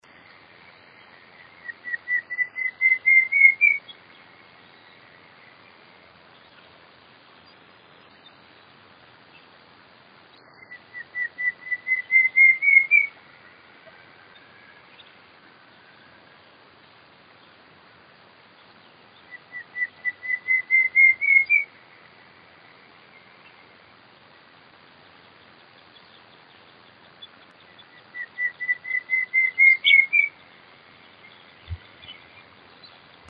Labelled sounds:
Speckle-breasted Antpitta (Cryptopezus nattereri)
- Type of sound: song
- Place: Urupema, Santa Catarina, Brazil
- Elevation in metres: 1400
- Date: 2013-01-16 08:30